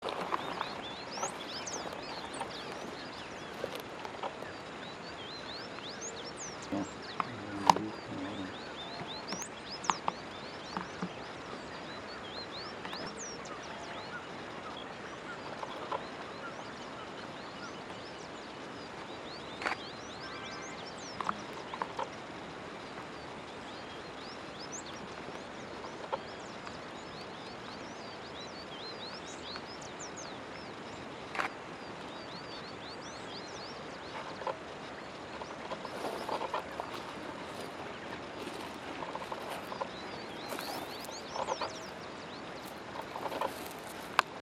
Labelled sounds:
Ruddy-breasted Seedeater (Sporophila minuta)
- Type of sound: song
- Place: Isla Trinidad Sector Suchitoto, El Salvador
- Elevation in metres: 240
- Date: 2014-04-19 07:54